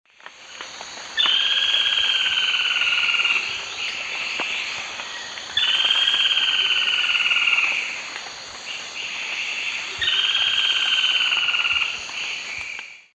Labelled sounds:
Olive-backed Foliage-gleaner (Automolus infuscatus)
- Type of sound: song
- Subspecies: infuscatus
- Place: Pastaza: Kapawi area, left bank Río Pastaza, Ecuador
- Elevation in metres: 250
- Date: 2001-01-17